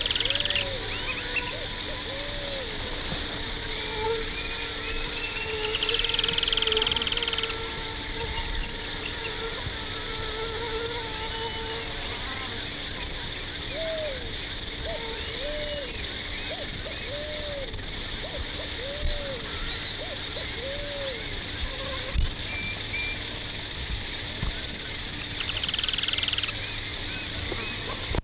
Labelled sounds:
Yellow-chinned Spinetail (Certhiaxis cinnamomeus)
- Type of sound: song
- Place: Noel Kempff Mercado National Park, Flor de Oro, Bolivia
- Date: 2002-12-04 17:00
- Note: Certainty: 90%. Distance to mike: 30 m. series of three trills. Habitat: Evergreen lowland forest, Cocha side: marshy areas fringing ox-bow lakes. Ref: NKM13A90